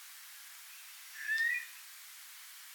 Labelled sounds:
Eurasian Curlew (Numenius arquata)
- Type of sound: nocturnal flight call
- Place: Nijmegen, Nijmegen, Gelderland, Netherlands
- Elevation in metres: 30
- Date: 2020-07-12 22:36